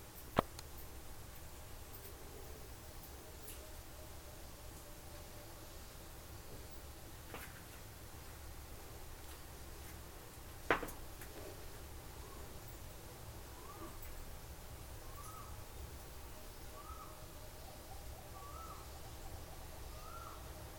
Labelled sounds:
Ameline Swiftlet (Aerodramus amelis)
- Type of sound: masl approx echo location